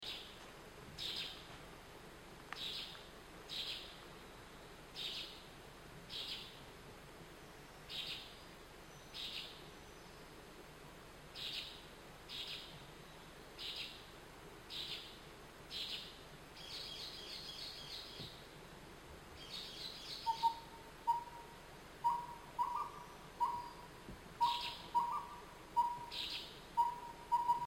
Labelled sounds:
Sultan Tit (Melanochlora sultanea)
- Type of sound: call
- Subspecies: gayeti
- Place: Bach Ma National Park, Vietnam
- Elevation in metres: 1000
- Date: 2016-01-15 07:00
- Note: This call was recorded while I was watching Sultan Tits responding to the call of a Collared Owlet that was nearby. The Collared Owlet was brought in using playback. The Sultan Tits were calling but other species were nearby including Mountain Fulvetta